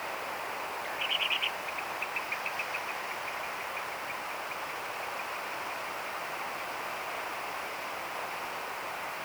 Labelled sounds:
Kentish Plover (Charadrius alexandrinus)
- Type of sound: call, nocturnal flight call, song, quick short calls
- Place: Arrondissement d'Arles (near Arles), Bouches-du-Rhone, Provence-Alpes-Côte d'Azur, France
- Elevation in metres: 0
- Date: 2022-04-08 05:00